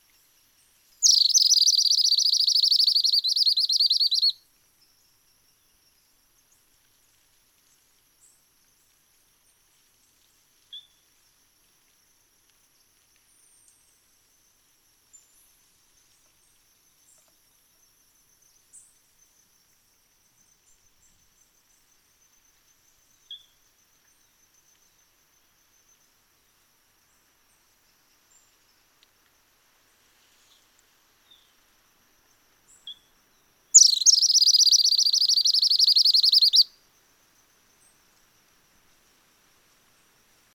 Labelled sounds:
Foothill Elaenia (Myiopagis olallai)
- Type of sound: song